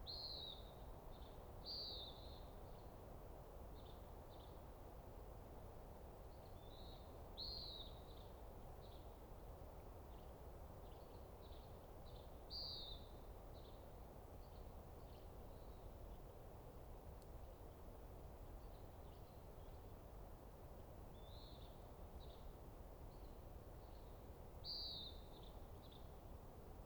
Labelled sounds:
Western Wood Pewee (Contopus sordidulus)
- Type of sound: call